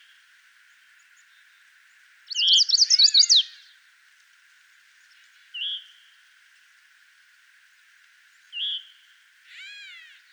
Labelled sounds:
Veery (Catharus fuscescens)
- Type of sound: call